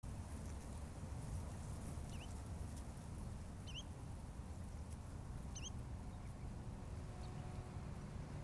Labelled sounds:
Spotted Redshank (Tringa erythropus)
- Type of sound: flight call
- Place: Novocheboksarsk, gorod Novocheboksarsk, Chuvashia, Russian Federation
- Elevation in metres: 50
- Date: 2013-09-22 10:30